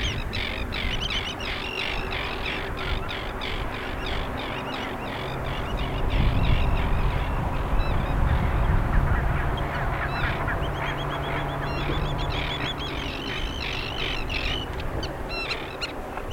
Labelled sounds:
Antarctic Tern (Sterna vittata)